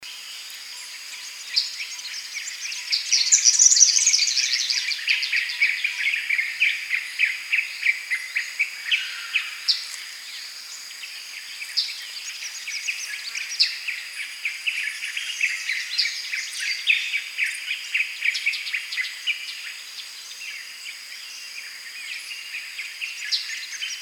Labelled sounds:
Northern Double-collared Sunbird (Cinnyris reichenowi)
- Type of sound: song
- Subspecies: reichenowi
- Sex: male
- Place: Rondo Retreat garden and nearby trail system, Kakamega Forest, Kakamega County, Kenya
- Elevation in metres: 1600
- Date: 2018-11-22 15:49